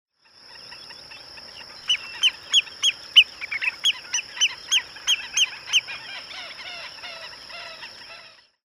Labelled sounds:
Lesser Yellowlegs (Tringa flavipes)
- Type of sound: call
- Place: Viera Wetlands, Florida, United States
- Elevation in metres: 10
- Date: 2014-04-25 08:22